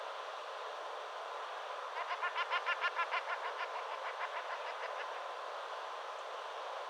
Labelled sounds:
Common Shelduck (Tadorna tadorna)
- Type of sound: nocturnal flight call
- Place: Arrondissement de Compiègne (near Candor), Oise, Hauts-de-France, France
- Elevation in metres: 70
- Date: 2022-05-09 02:00
- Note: Bonjour à tous, Je pense à un Tadorne de Belon (Tadorna tadorna). L'identification est-elle correcte ? Enregistrement en nocmig : zoom H5, filtre passe-haut 500 Hz Milieu : village, openfields et boisements I think it's a Common shelduck (Tadorna tadorna). Am I right ? Nocmig recording : zoom H5, high-pass filter 500 Hz Habitat : settlement, cropland and woodland